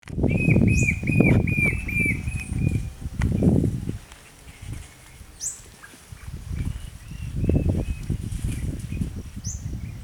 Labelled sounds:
White-shouldered Fire-eye (Pyriglena leucoptera)
- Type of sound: song
- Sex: female, male
- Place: Pontal do Paraná, Paraná, Brazil
- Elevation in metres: 10
- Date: 2016-06-17 11:30
- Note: Gravação do Casal